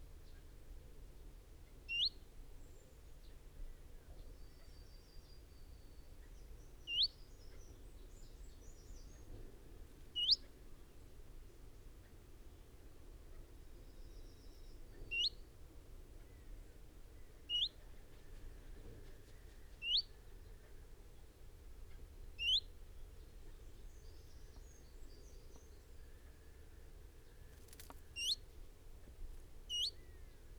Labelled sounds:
Willow Warbler (Phylloscopus trochilus)
- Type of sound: call